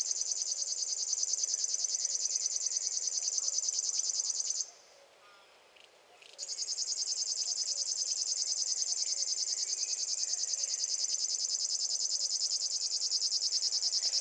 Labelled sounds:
River Warbler (Locustella fluviatilis)